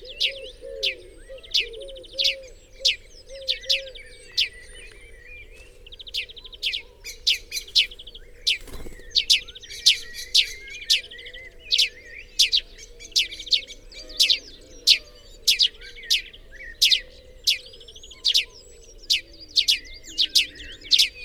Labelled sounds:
Eurasian Tree Sparrow (Passer montanus)